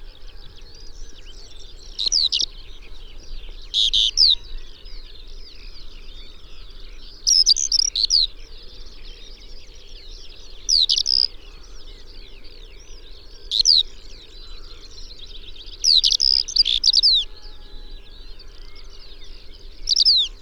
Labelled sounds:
Eurasian Skylark (Alauda arvensis)
- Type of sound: song